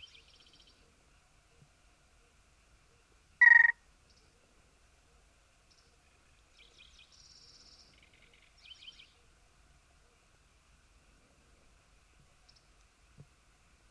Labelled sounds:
Swinhoe's Rail (Coturnicops exquisitus)
- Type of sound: song